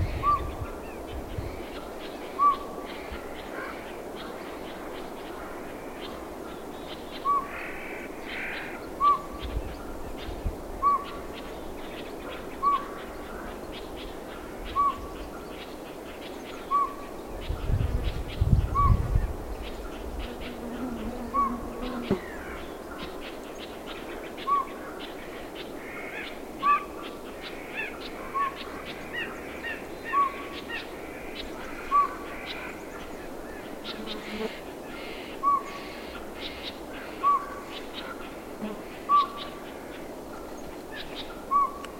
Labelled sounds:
Northern Pygmy Owl (Glaucidium californicum)
- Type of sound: call